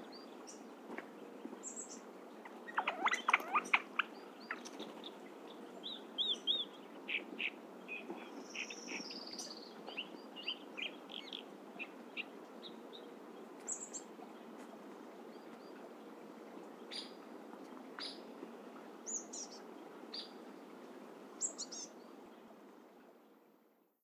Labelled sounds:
Northern Flicker (Colaptes auratus)